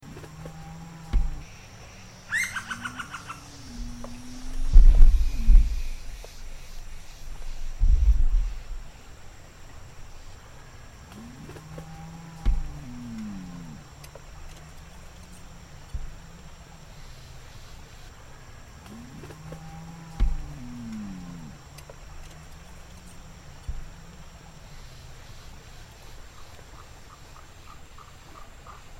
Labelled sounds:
Kaempfer's Woodpecker (Celeus obrieni)
- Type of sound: Song and Drumming
- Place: córrego Taquari / rio dos Bois, Cezarina-GO, Goiás, Brazil
- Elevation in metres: 620
- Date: 2009-11-27 11:30